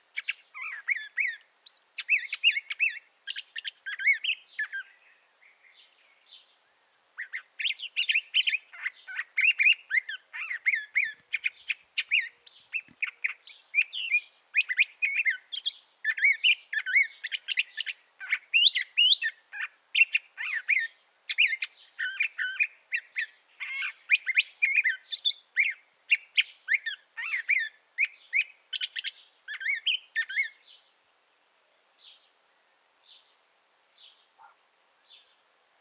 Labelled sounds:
Curve-billed Thrasher (Toxostoma curvirostre)
- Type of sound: song